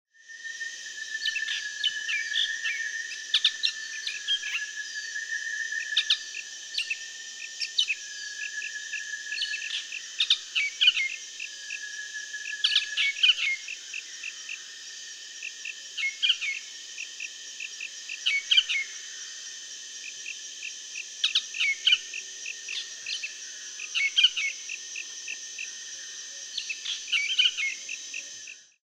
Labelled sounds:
Fork-tailed Drongo (Dicrurus adsimilis)
- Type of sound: song
- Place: Lukusuzi NP, Eastern province, Zambia
- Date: 2017-12-08 04:45
- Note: ID certainty 90%. Song at dawn